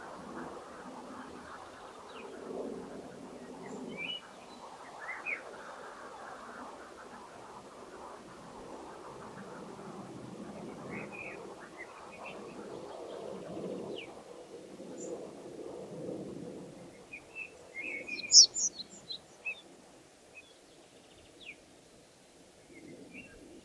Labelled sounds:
Semicollared Flycatcher (Ficedula semitorquata)